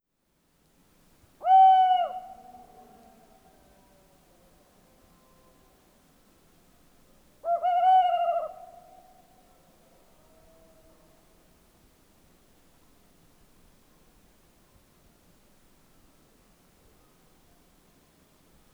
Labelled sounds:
Tawny Owl (Strix aluco)
- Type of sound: song
- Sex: male
- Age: adult
- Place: Comarca Vaqueira (near Tamallanes), Asturias, Principado de Asturias, Spain
- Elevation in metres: 750
- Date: 2023-09-27 00:20